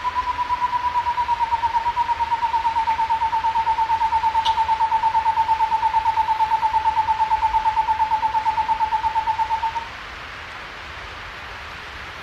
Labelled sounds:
Rufescent Screech Owl (Megascops ingens)
- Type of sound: song